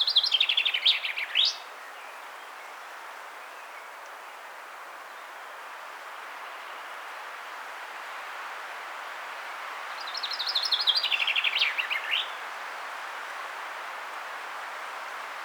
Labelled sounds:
Common Chaffinch (Fringilla coelebs)
- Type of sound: song